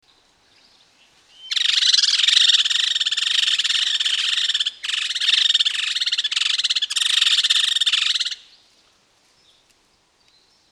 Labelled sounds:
Woodland Kingfisher (Halcyon senegalensis)
- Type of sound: song
- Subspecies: senegalensis
- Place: Bishangari, Lake Langano, Ethiopia
- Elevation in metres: 1600
- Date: 2014-12-28 17:00
- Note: song? from the same pair as in XC268610